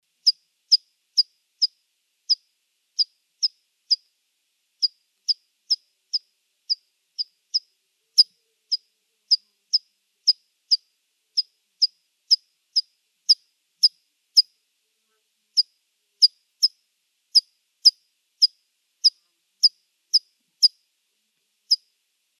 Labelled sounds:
Water Pipit (Anthus spinoletta)
- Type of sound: alarm call
- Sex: male
- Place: Gmina Lutowiska, Bieszczady County, Podkarpackie, Poland
- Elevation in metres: 1000
- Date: 2013-05-31 16:00